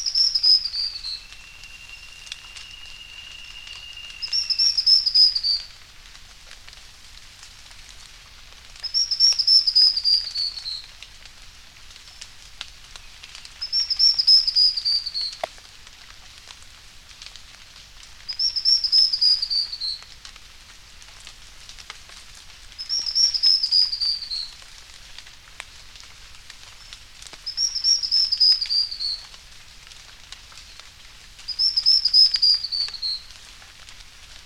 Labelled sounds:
Squamate Antbird (Myrmoderus squamosus)
- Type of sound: song